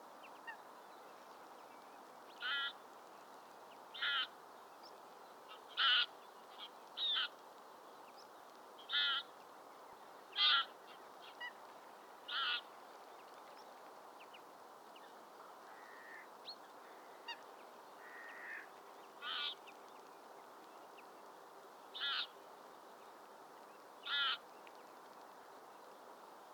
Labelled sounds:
Greylag Goose (Anser anser)
- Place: Sainte-Gemmes-sur-Loire, Maine-et-Loire, Pays de la Loire, France
- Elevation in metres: 20
- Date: 2021-03-21 09:00